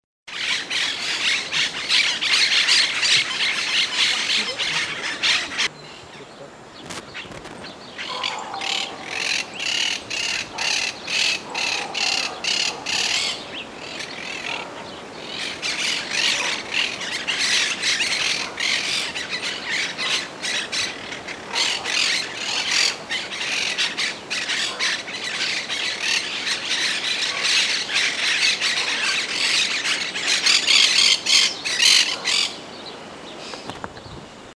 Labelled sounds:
Monk Parakeet (Myiopsitta monachus)
- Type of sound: call
- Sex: female, male
- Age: adult
- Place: Corredor do Pinheiro road, Cordões Litorâneos region, Rio Grande, Rio Grande do Sul, Brazil
- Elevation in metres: 10
- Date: 2019-11-22 17:00